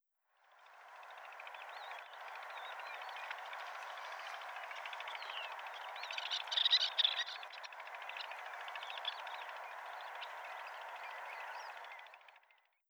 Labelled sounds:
Little Tern (Sternula albifrons)
- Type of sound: flight call
- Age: adult
- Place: Santa Maria (near Tavira), Tavira, Faro District, Portugal
- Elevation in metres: 0
- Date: 2023-04-18 08:30
- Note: Water pump background noise